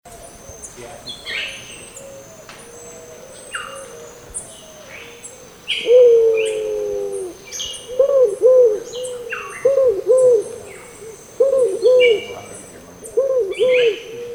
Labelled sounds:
Scaly-naped Pigeon (Patagioenas squamosa)
- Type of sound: song
- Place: Susua State Forest, Puerto Rico
- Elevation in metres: 265
- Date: 2009-04-01 18:10
- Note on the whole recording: Natural vocalization from bird in picnic area, about 15 m up at apex of tree